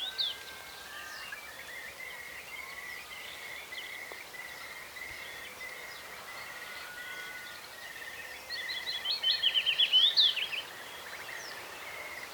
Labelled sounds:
Willow Warbler (Phylloscopus trochilus)